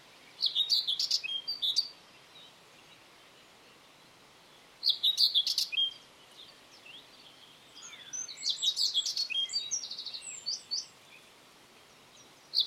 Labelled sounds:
Common Whitethroat (Curruca communis)
- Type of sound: song